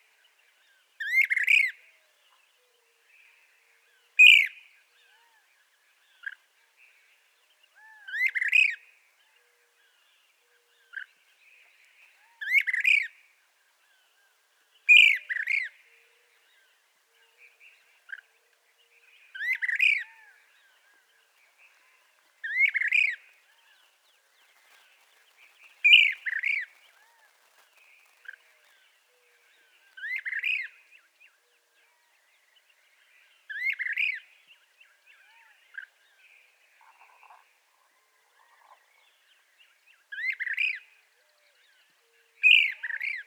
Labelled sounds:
Brown-crested Flycatcher (Myiarchus tyrannulus)
- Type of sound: dawn song